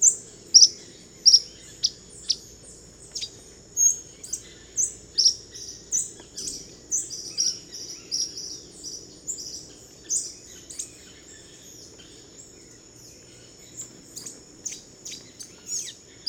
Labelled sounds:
Scaly-breasted Hummingbird (Phaeochroa cuvierii)
- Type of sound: song